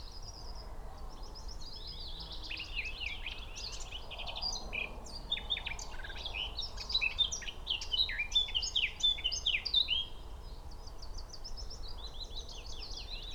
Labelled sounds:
Eurasian Blackcap (Sylvia atricapilla)
- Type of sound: song